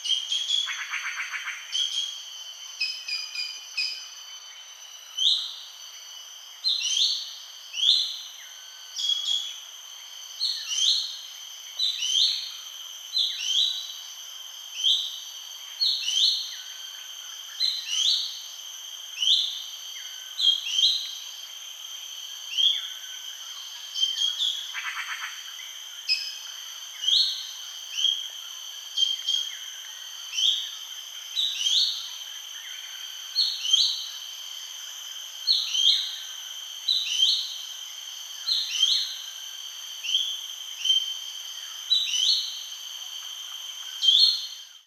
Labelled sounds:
Crow-billed Drongo (Dicrurus annectens)
- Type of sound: call, subsong
- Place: Ketam Mangroves, Pulau Ubin, Singapore
- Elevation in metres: 10
- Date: 2021-02-06 10:30